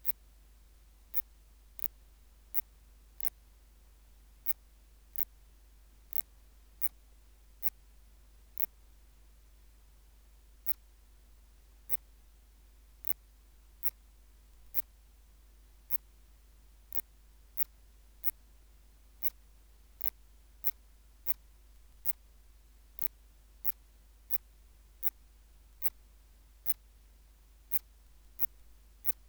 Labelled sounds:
Mediterranean Katydid (Phaneroptera nana)
- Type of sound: ? calling song